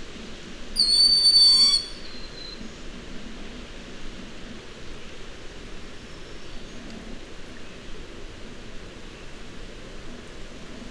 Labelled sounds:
Broad-winged Hawk (Buteo platypterus)